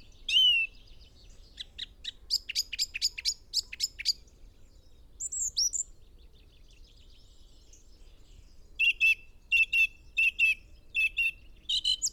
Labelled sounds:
Song Thrush (Turdus philomelos)
- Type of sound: song